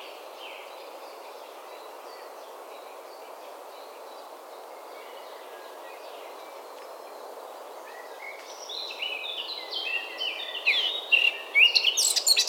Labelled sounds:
Eurasian Blackcap (Sylvia atricapilla)
- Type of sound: song